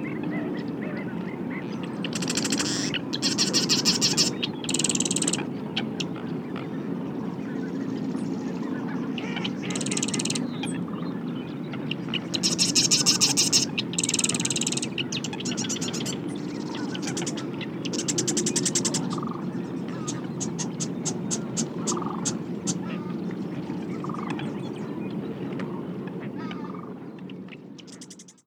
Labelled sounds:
Marsh Wren (Cistothorus palustris)
- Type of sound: song